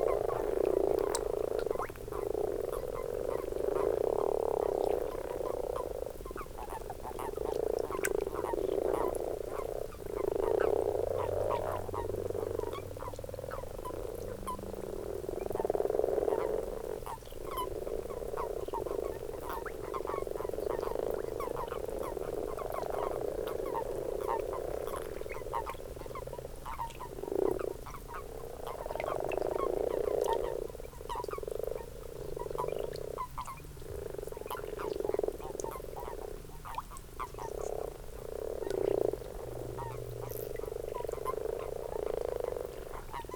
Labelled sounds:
Common Frog (Rana temporaria)
- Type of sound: advertisement call